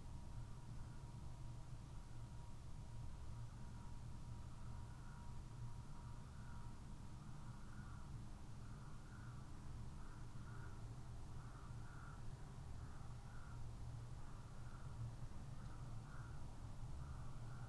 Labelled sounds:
Tawny Owl (Strix aluco)
- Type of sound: call